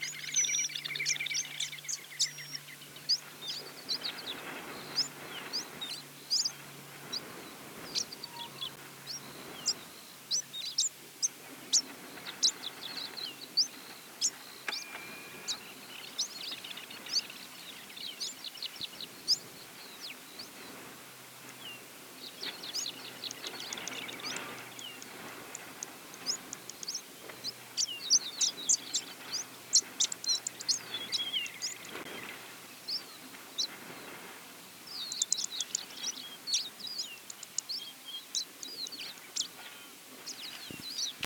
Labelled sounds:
Pin-tailed Whydah (Vidua macroura)
- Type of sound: call